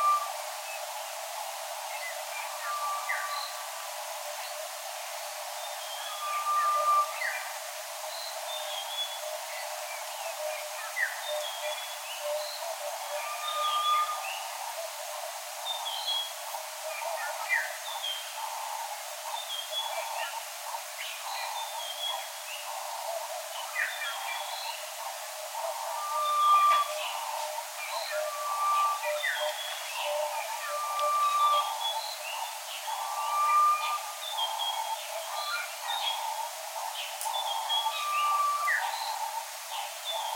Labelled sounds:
Grey-headed Bushshrike (Malaconotus blanchoti)
- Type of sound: call